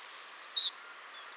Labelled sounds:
Common Reed Bunting (Emberiza schoeniclus)
- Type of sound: "dieuh" call, flight call
- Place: Lège-Cap-Ferret, Gironde, Nouvelle-Aquitaine, France
- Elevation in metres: 10
- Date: 2019-10-27 08:00